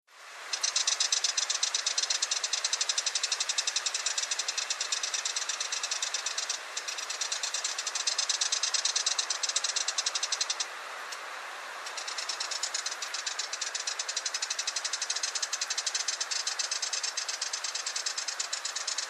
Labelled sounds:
Sardinian Warbler (Curruca melanocephala)
- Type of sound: alarm call
- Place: Parque do Bom Jesus (near Braga), Braga, Braga, Portugal
- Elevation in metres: 400
- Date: 2020-05-26 09:06